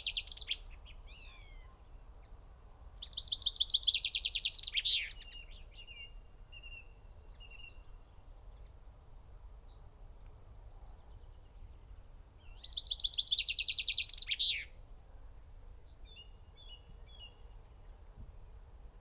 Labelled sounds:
Common Chaffinch (Fringilla coelebs)
- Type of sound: song